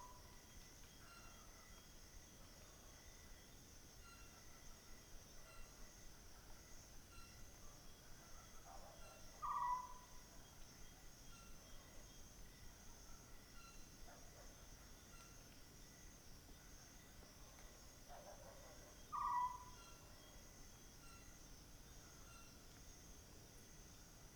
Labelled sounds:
African Scops Owl (Otus senegalensis)
- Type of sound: song